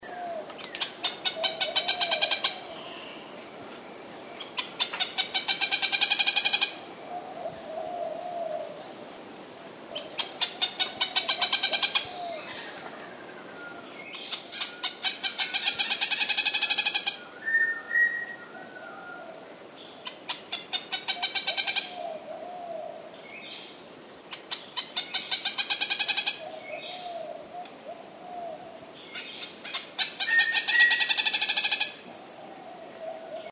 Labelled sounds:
Lineated Foliage-gleaner (Syndactyla subalaris)
- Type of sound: song
- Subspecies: subalaris
- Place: Tandayapa Valley, Pichincha, Ecuador
- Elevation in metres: 1980
- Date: 2001-02-12 06:15